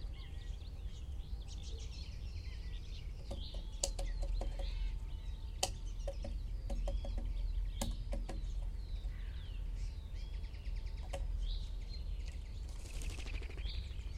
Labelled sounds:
Great Spotted Woodpecker (Dendrocopos major)
- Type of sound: call